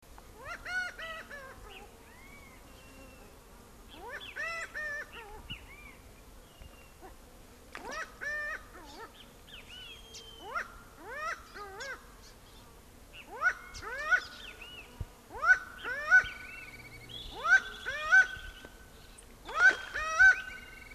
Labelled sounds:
Laughing Falcon (Herpetotheres cachinnans)
- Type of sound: Song
- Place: Dianópolis, Tocantins State, Brazil
- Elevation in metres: 600
- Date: 2008-08-07 09:00